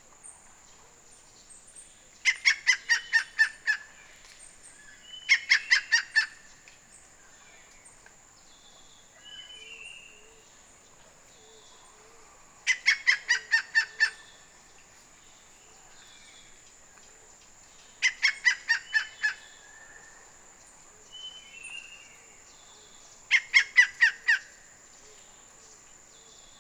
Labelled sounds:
Great-billed Kingfisher (Pelargopsis melanorhyncha)
- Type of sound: call